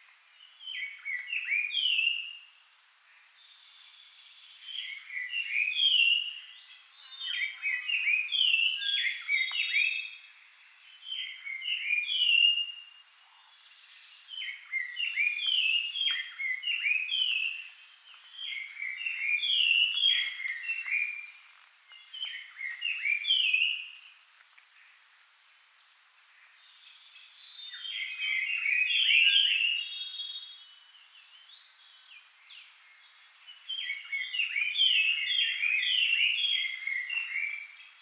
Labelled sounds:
Nava's Wren (Hylorchilus navai)
- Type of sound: song